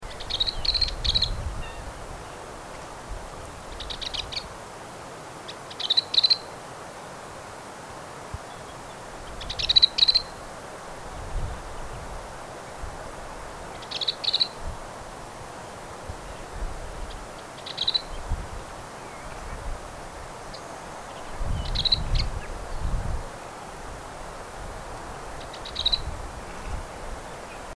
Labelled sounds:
Patagonian Forest Earthcreeper (Upucerthia saturatior)
- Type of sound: call
- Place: Lonquimay (near Longuimay), Malleco, IX Región, Chile
- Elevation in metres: 900
- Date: 2015-10-24 09:00